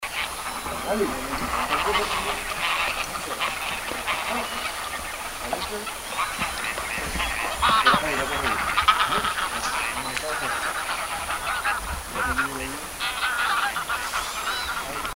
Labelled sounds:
Greylag Goose (Anser anser)
- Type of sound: call
- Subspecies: rubrirostris
- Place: Kaziranga National Park, Sohola Beel, Assam, India
- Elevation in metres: 70
- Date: 2012-11-25 08:30
- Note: Large groups of these seen out on the beel